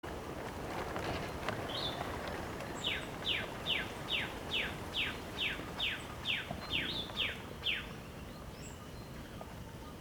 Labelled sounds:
Black-backed Puffback (Dryoscopus cubla)
- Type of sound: song
- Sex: male
- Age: adult
- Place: Dududu (near Emahlathini), Ugu District Municipality, KwaZulu-Natal, South Africa
- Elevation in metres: 240
- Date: 2023-12-21 08:00